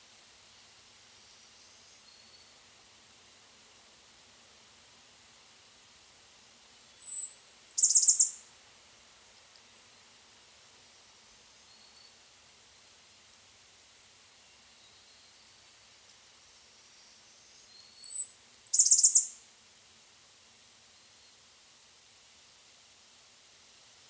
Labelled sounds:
Blackburnian Warbler (Setophaga fusca)
- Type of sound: song